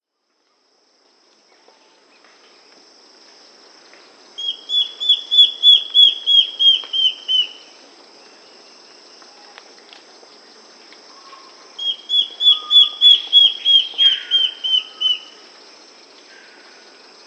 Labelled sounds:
Black-faced Antbird (Myrmoborus myotherinus)
- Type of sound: song
- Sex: male
- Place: Madre de Dios, CICRA-Los Amigos Research Station, Peru
- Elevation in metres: 280
- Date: 2010-08-22
- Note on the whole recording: male responding to playback; same individual as XC404772; undergrowth of lowland tropical forest; Field Number: JRS 085